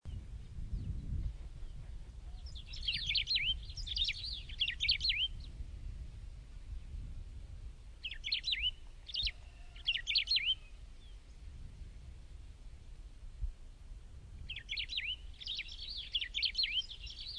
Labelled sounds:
Black-throated Saltator (Saltatricula atricollis)
- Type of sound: song
- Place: Fazenda Baixo da Lasca, Francisco Sá, Minas Gerais, Brazil
- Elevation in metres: 650
- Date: 2001-07-19 09:00
- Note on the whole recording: Songs of 3 individuals in caatinga with low shrubs and cacti